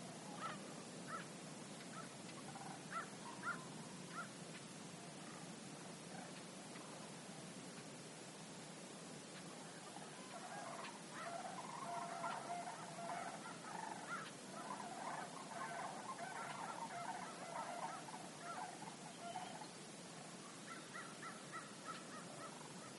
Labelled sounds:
Sandhill Crane (Antigone canadensis)
- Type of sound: call